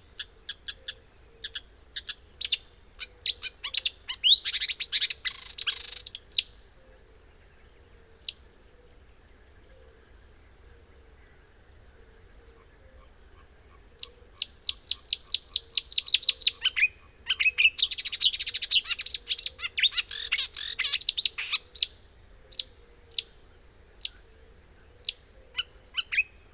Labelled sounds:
Marsh Warbler (Acrocephalus palustris)
- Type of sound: song